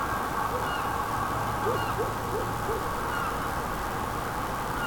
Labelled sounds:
European Herring Gull (Larus argentatus)
- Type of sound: nocturnal flight call
- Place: Great Britain (near Highbridge), Somerset, England, United Kingdom
- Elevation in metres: 10
- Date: 2022-08-15 00:09
- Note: 4 low pitched calls, partly cloudy night. Any help greatly appreciated. Thank you. Most likely Larus argentatus following forum discussion